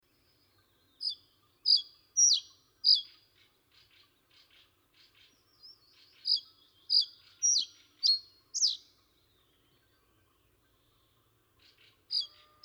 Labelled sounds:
Common Reed Bunting (Emberiza schoeniclus)
- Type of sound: song
- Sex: male
- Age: adult
- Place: Folldal kommune, Innlandet, Norway
- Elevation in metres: 1000
- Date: 2020-06-10 08:41